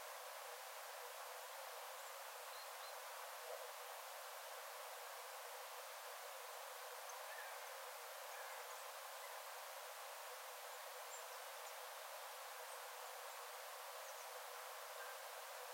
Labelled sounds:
Marsh Tit (Poecile palustris)
- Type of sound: call